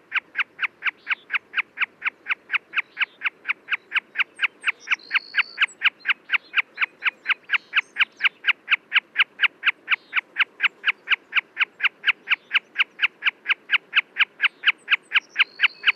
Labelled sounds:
Wilson's Snipe (Gallinago delicata)
- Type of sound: call